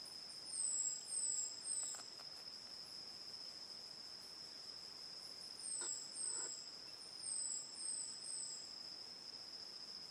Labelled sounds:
Pectoral Sparrow (Arremon taciturnus)
- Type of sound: call, song
- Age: adult
- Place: Fazenda São Miguel, Itajá, Goiás, Brazil
- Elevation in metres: 550
- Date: 2024-01-20 7:09
- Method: in the hand